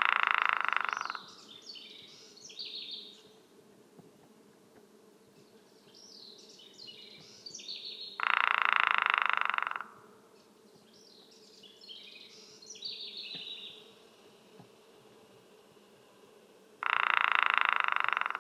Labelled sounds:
Hairy Woodpecker (Leuconotopicus villosus)
- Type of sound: drumming